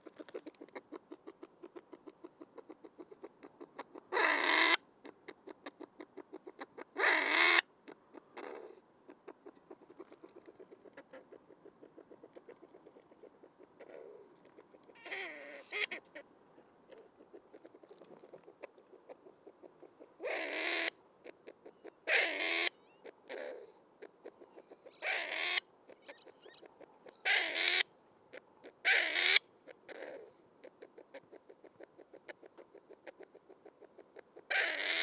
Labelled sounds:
Grey Partridge (Perdix perdix)
- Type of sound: song